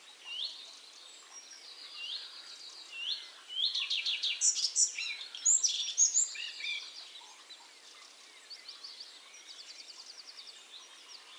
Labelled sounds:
Common Redstart (Phoenicurus phoenicurus)
- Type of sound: song